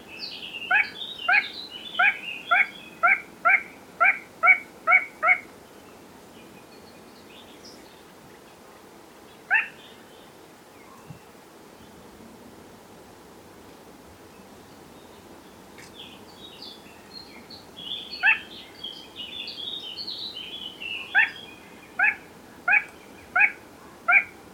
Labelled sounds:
Little Crake (Zapornia parva)
- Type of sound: song